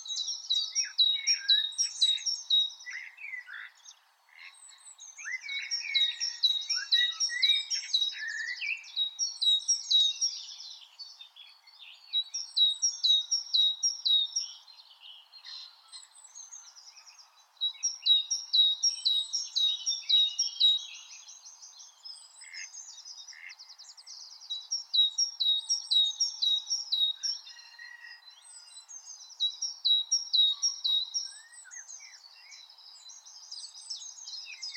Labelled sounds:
Great Tit (Parus major)
- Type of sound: song